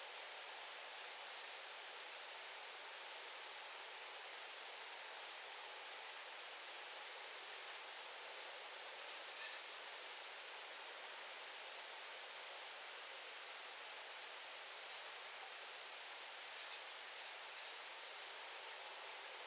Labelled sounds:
Eurasian Coot (Fulica atra)
- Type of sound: nocturnal flight call
- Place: Nyköping Municipality, Södermanlands län, Sweden
- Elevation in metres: 30
- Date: 2023-04-08 21:12